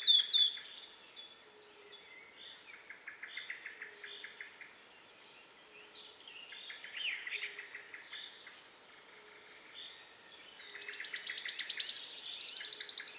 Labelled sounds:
Wood Warbler (Phylloscopus sibilatrix)
- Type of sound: song